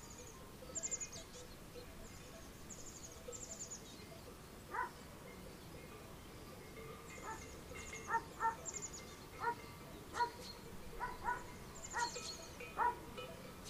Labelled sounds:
Eurasian Blue Tit (Cyanistes caeruleus)